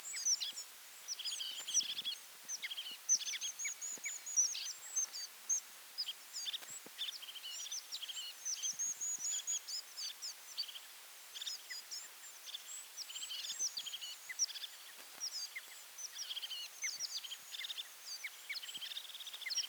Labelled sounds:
European Crested Tit (Lophophanes cristatus)
- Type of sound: call, song
- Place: Bellefontaine, Jura, Bourgogne-Franche-Comté, France
- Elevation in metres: 1200
- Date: 2021-01-01 08:00